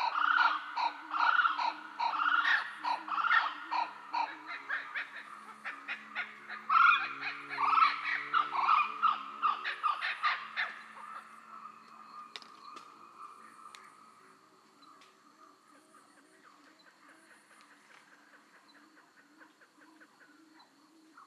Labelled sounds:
Blue-winged Kookaburra (Dacelo leachii)
- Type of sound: song